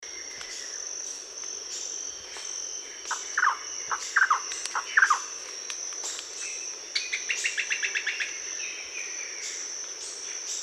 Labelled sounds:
Manu Antbird (Cercomacra manu)
- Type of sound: song
- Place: Villa Carmen Research Station, Peru
- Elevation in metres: 500
- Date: 2018-05-26 07:21